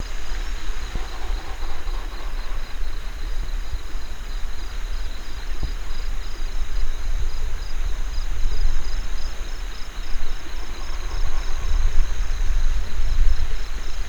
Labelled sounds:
Madagascar Snipe (Gallinago macrodactyla)
- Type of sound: booming
- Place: Bemanevika, Bealanana District, Mahajanga Province, Madagascar
- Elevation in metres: 1600
- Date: 2020-12-04 18:10